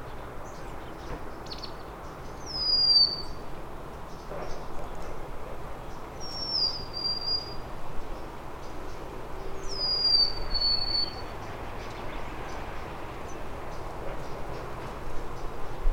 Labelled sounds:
Golden-crowned Sparrow (Zonotrichia atricapilla)
- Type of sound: song